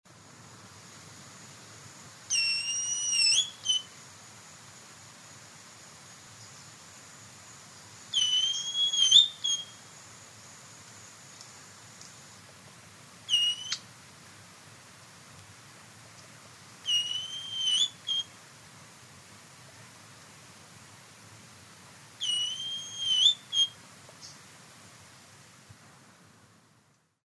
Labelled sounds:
Northern Schiffornis (Schiffornis veraepacis)
- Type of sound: song
- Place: La Lupe, Nicaragua
- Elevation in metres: 0
- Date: 1991-06-17